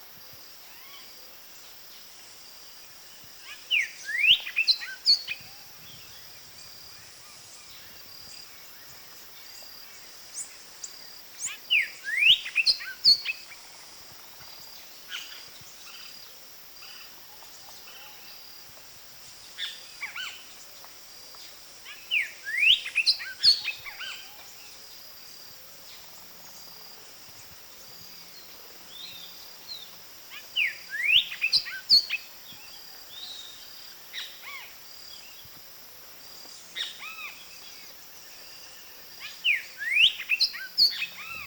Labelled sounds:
Cinnamon-bellied Saltator (Saltator grandis)
- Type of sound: song